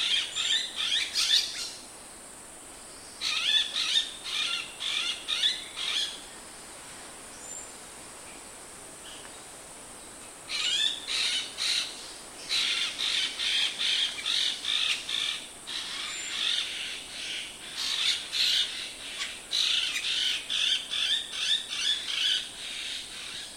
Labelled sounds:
Streak-breasted Bulbul (Hypsipetes siquijorensis)
- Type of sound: call